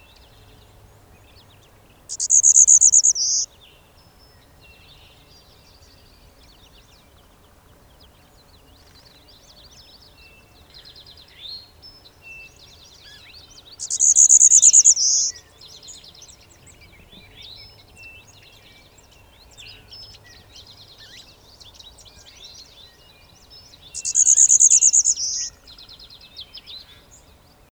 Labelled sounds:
Golden-winged Warbler (Vermivora chrysoptera)
- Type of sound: call and alternate song